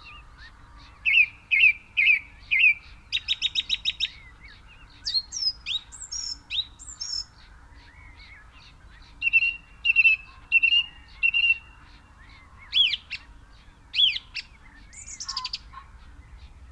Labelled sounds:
Song Thrush (Turdus philomelos)
- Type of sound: song